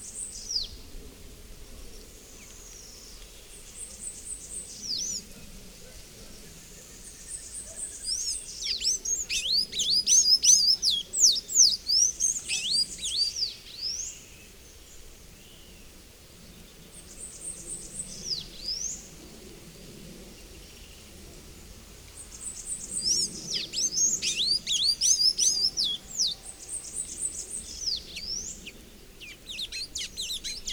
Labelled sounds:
Sayaca Tanager (Thraupis sayaca)
- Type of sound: song